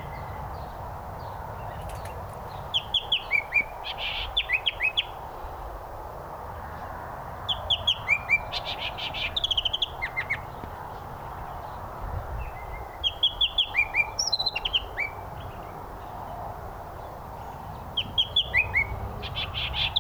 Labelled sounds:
Chestnut-vented Warbler (Curruca subcoerulea)
- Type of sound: song